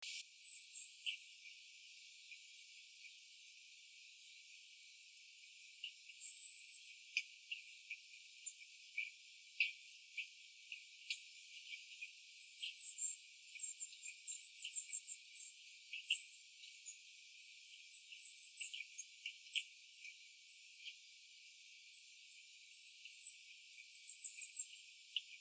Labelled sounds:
Goldcrest (Regulus regulus)
- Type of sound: call
- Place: Augsburg, Siebenbrunn-Süd north, Germany
- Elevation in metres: 500
- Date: 2017-09-30 07:30